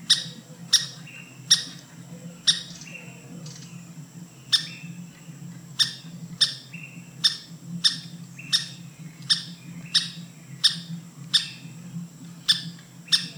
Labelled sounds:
Streaked Flycatcher (Myiodynastes maculatus)
- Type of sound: call